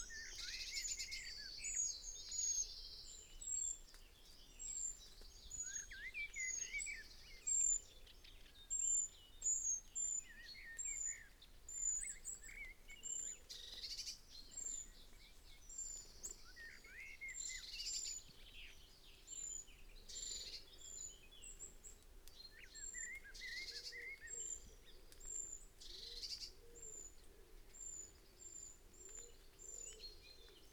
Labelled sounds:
Eurasian Treecreeper (Certhia familiaris)
- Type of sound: call
- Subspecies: britannica
- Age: juvenile
- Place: Ryedale District (near West Lutton), North Yorkshire, England, United Kingdom
- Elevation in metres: 100
- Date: 2021-07-04 07:11